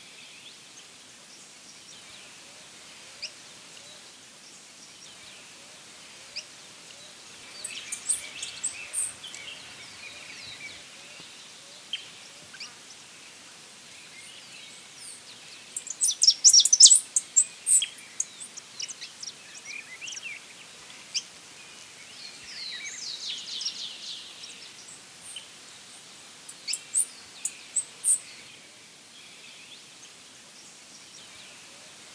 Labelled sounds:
Moss-backed Sparrow (Arremon dorbignii)
- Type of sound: song